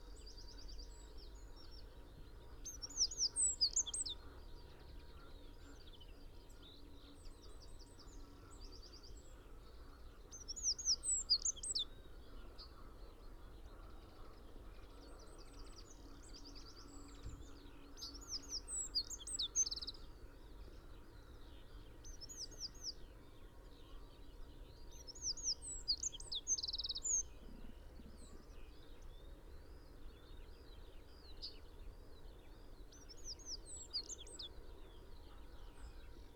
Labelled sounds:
Eurasian Wren (Troglodytes troglodytes)
- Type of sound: song
- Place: Ryedale District (near West Heslerton), North Yorkshire, England, United Kingdom
- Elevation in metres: 170
- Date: 2017-04-09 08:07